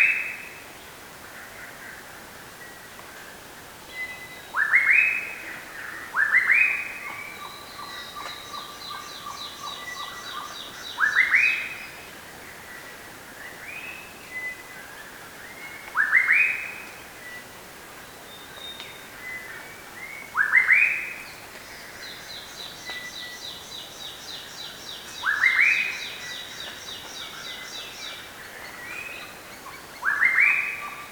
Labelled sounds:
Fülleborn's Boubou (Laniarius fuelleborni)
- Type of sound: call